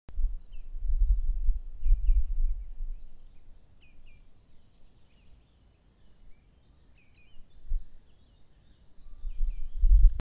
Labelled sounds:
Common Greenshank (Tringa nebularia)
- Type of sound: call
- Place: Gmina Milicz (near Dyminy), milicki, Województwo dolnośląskie, Poland
- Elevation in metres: 100
- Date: 2016-04-24 07:00
- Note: Recording from fishpond without water. In my opinion redshank, but i am not sure